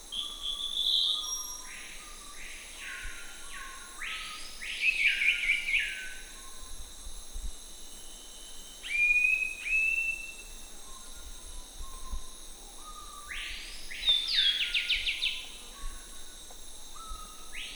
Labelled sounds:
Lawrence's Thrush (Turdus lawrencii)
- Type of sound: song